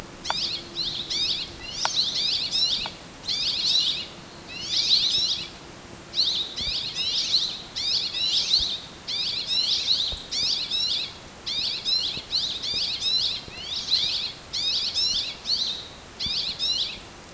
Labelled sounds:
Rock Sparrow (Petronia petronia)
- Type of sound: song
- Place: Uğurcuk, Birecik, Şanlıurfa Province, Turkey
- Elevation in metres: 380
- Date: 2010-04-20 12:00
- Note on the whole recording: Birds singing in a colony (cliff in a canyon) ; a colony of bats can be heard also. Filtering : High pass 1000 hz (Audacity). Amplification (Audacity)